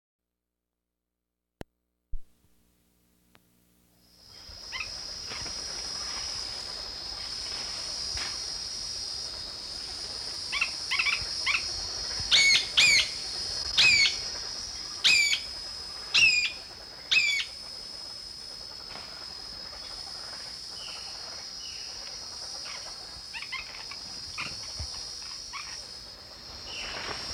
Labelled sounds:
Purus Jacamar (Galbalcyrhynchus purusianus)
- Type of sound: alarm call, call, song
- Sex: female
- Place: Requena Province, Loreto, Peru
- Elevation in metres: 260
- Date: 2006-06-20 09:30
- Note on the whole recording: During a survey along a small island, I found a big termitaria nest from which an individual flew off and perched at 1 mt on a near by branch. The bird was agitated by my presence and started to vocalize. This was a recording was made during the Sierra del Divisor Biological Inventory with the Field Museum of Chicago